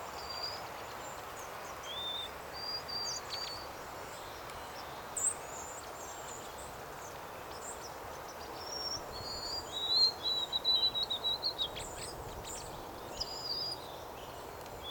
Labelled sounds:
White-throated Sparrow (Zonotrichia albicollis)